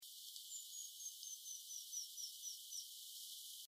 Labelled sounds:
Black Metaltail (Metallura phoebe)
- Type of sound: song
- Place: Cajamarca, Cajamarca, Peru
- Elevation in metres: 2900
- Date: 2018-09-08 12:30